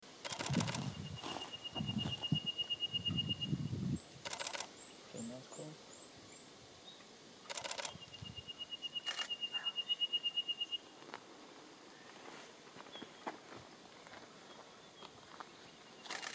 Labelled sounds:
Chestnut Quail-thrush (Cinclosoma castanotum)
- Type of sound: song
- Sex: male
- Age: adult
- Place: Ouyen, Mildura Rural City, Victoria, Australia
- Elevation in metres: 70
- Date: 2022-03-12 09:20